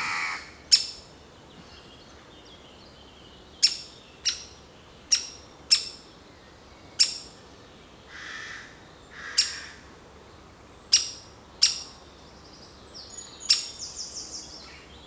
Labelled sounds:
Great Spotted Woodpecker (Dendrocopos major)